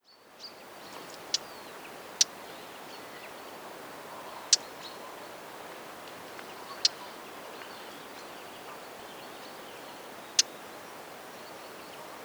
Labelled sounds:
Lesser Whitethroat (Curruca curruca)
- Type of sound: call
- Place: Sääre, Saaremaa Parish, Saare County, Estonia
- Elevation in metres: 0
- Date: 2021-10-13 09:00
- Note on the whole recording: HPF, intervals shortened